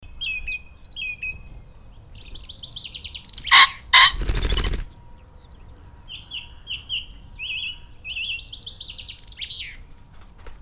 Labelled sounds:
Common Pheasant (Phasianus colchicus)
- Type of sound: call, wing beats
- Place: Ryedale District (near Helperthorpe), North Yorkshire, England, United Kingdom
- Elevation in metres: 80
- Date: 2020-03-20 06:19